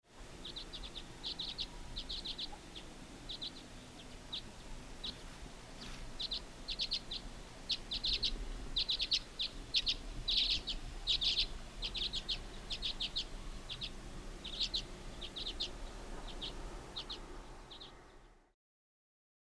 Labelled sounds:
Common Redpoll (Acanthis flammea)
- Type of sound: flight call
- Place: Gmina Dzierzgowo, Mława County, Masovian Voivodeship, Poland
- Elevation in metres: 140
- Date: 2018-11-08 10:00